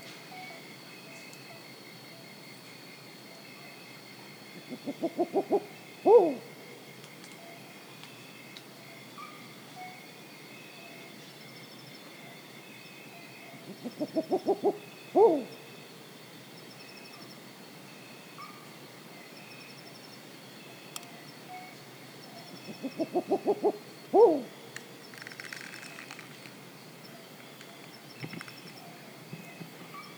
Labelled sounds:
Black-banded Owl (Strix huhula)
- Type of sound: song